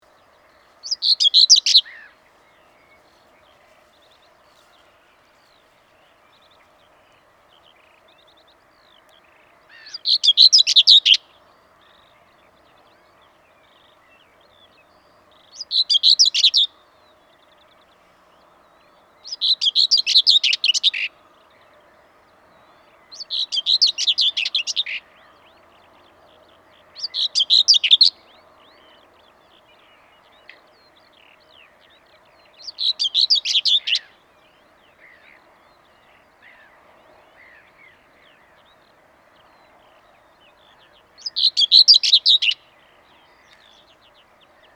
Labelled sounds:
Common Whitethroat (Curruca communis)
- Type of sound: song
- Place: Hjälstaviken, Uppland, Sweden
- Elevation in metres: 0
- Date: 2015-05-07 00:00